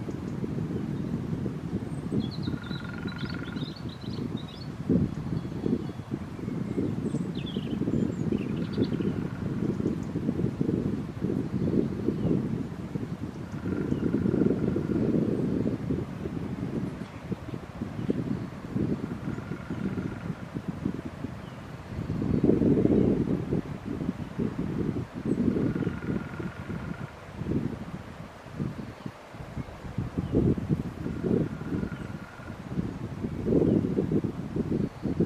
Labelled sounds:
Lesser Spotted Woodpecker (Dryobates minor)